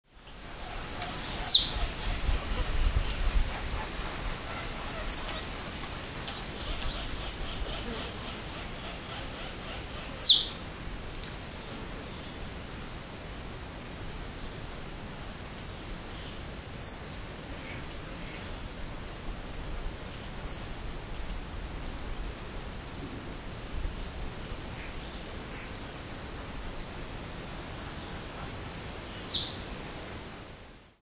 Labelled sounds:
Micronesian Starling (Aplonis opaca)
- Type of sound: call
- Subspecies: aenea
- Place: Micronesia Guguan, Micronesia
- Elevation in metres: 200
- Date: 2010-05-18 00:00